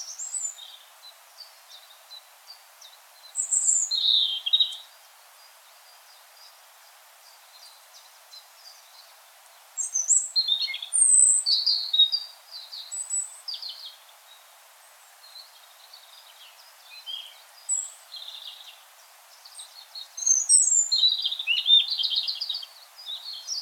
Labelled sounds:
European Robin (Erithacus rubecula)
- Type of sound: song